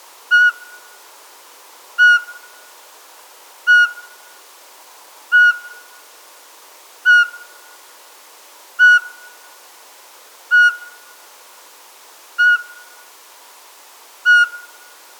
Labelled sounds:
Eurasian Pygmy Owl (Glaucidium passerinum)
- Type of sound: song